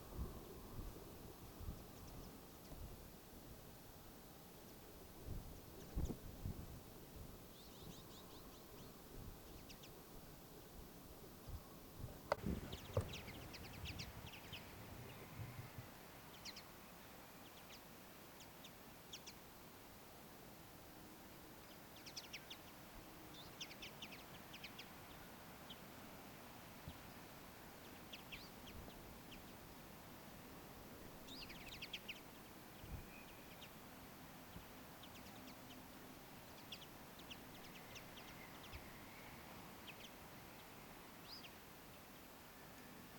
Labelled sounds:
Twite (Linaria flavirostris)
- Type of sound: call